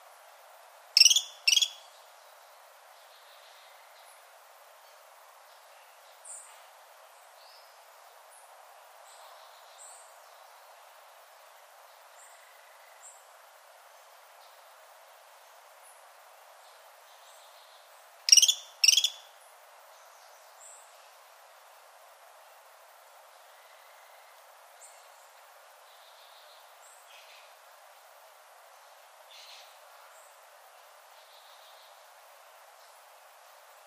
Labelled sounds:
Drab-breasted Bamboo Tyrant (Hemitriccus diops)
- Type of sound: call
- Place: Itatiaia NP, Tres Picos trail, RJ, Brazil
- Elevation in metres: 1200
- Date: 2016-08-28 16:30